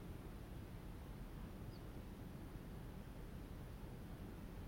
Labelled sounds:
Ortolan Bunting (Emberiza hortulana)
- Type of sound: nocturnal flight call
- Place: Radenac, Morbihan, Bretagne, France
- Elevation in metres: 100
- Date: 2020-08-01 01:00